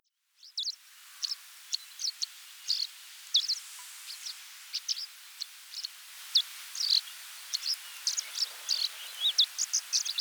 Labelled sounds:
Horsfield's Bush Lark (Mirafra javanica)
- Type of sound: flight call, song
- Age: adult
- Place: Saint Lawrence, Isaac Regional, Queensland, Australia
- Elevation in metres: 0
- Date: 2019-12-17 07:15
- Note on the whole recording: Birds singing while hovering high above the ground. Track edited with a noise reduction and a high pass filter was used to reduce a tractor engine